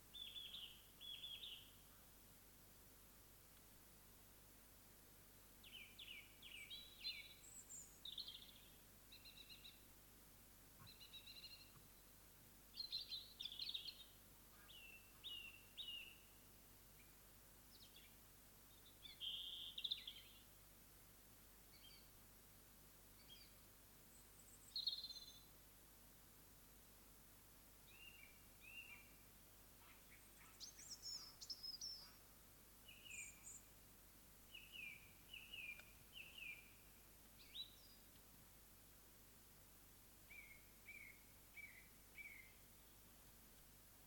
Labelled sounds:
Song Thrush (Turdus philomelos)
- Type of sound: song